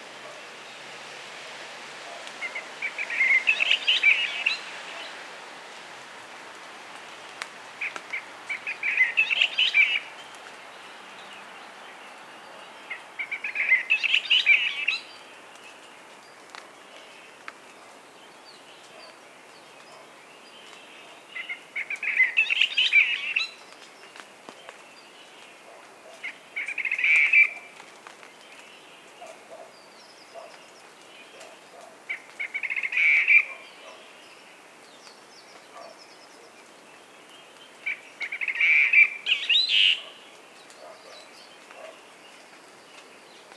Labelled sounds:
Reunion Bulbul (Hypsipetes borbonicus)
- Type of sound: song